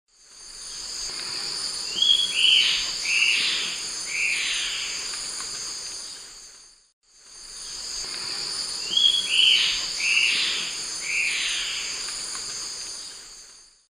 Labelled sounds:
Reddish-winged Bare-eye (Phlegopsis erythroptera)
- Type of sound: song
- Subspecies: erythroptera
- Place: Sucumbíos: 'La Selva Jungle Lodge', n bank Río Napo, Ecuador
- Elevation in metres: 220